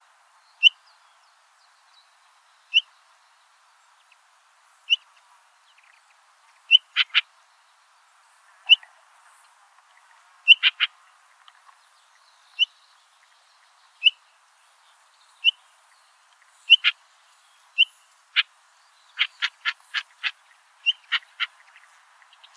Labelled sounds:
Common Rock Thrush (Monticola saxatilis)
- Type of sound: alarm call
- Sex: male
- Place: Micigliano, Provincia di Rieti, Lazio, Italy
- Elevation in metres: 1900
- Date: 2015-07-08 11:00